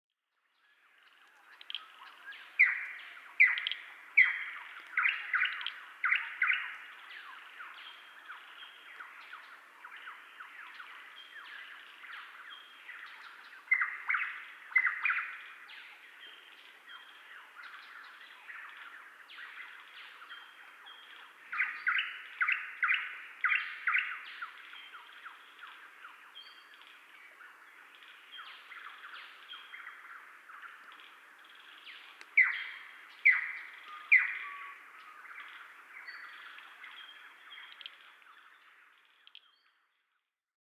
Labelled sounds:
White-eared Honeyeater (Nesoptilotis leucotis)
- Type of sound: song
- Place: Dunn's Swamp, Wollemi National Park, New South Wales, Australia
- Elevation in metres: 650
- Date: 2020-06-30 06:30